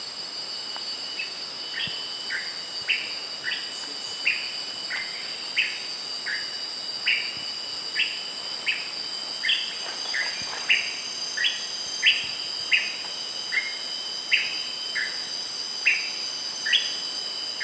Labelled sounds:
Asian Red-eyed Bulbul (Pycnonotus brunneus)
- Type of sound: song
- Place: South Siantan, Kepulauan Anambas Regency, Riau Islands, Indonesia
- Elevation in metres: 260
- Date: 2023-06-28 07:11